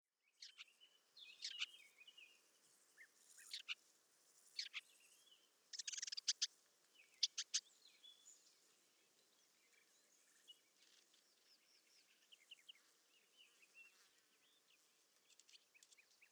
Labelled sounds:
Woodchat Shrike (Lanius senator)
- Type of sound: imitation, song
- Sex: male
- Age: adult
- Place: Priorat (near Ulldemolins), Tarragona, Catalonia, Spain
- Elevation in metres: 600
- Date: 2023-05-02 13:00